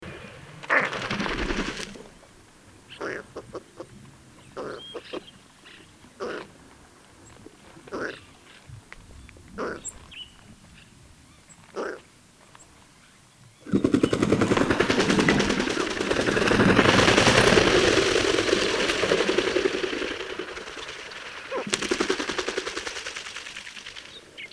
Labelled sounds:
Gunnison Grouse (Centrocercus minimus)
- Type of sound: call
- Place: Gold Basin Creek, Gunnison Co., Colorado, United States
- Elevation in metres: 2600
- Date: 2014-07-29 06:30
- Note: calls from an adult female with several mostly grown young in tow. Immediately upon hearing these calls the young hunkered down, and then soon after flushed in several bursts. Habitat was dense sagebrush just above a small creek lined with willows